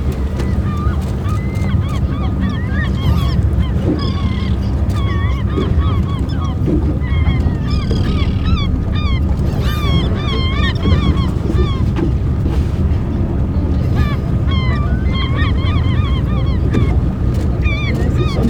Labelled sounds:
American Herring Gull (Larus smithsonianus)
- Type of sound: call
- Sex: female, male
- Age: adult
- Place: Stellwagen Bank National Marine Sanctuary (off Massachusetts), United States
- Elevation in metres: 0
- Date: 2023-07-12 13:38